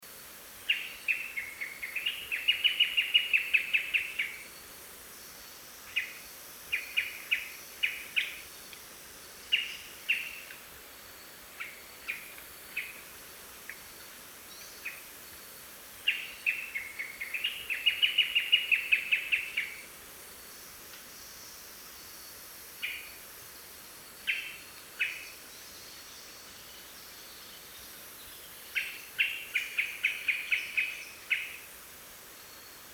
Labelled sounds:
Choco Sirystes (Sirystes albogriseus)
- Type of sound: call
- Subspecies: albogriseus
- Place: Playa de Oro, Esmeraldas, Ecuador
- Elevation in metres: 300
- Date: 2010-10-08 12:00
- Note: 'Western Sirystes'. Heavy background insect noise partially filtered